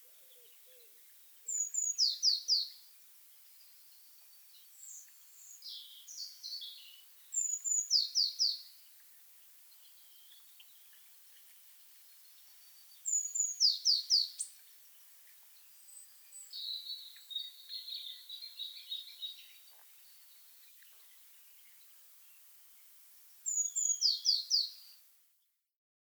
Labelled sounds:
Eurasian Blue Tit (Cyanistes caeruleus)
- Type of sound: song